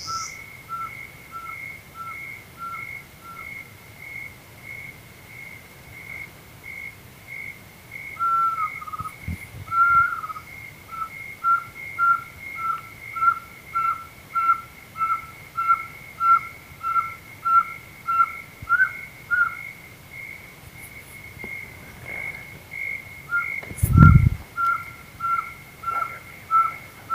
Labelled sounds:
Yungas Pygmy Owl (Glaucidium bolivianum)
- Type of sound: song